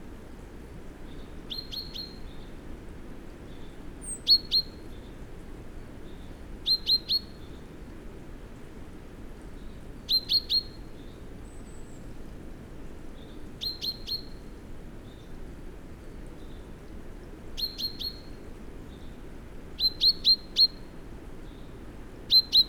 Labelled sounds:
Common Chaffinch (Fringilla coelebs)
- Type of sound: call